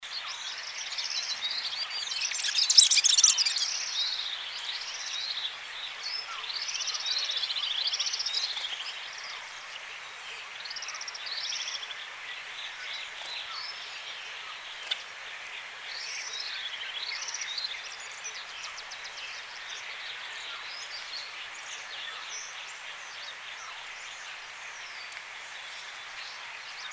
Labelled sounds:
Tacazze Sunbird (Nectarinia tacazze)
- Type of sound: song
- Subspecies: jacksoni
- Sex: male
- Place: Kirinyaga County, Kenya
- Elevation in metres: 2100
- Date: 2018-11-14 06:30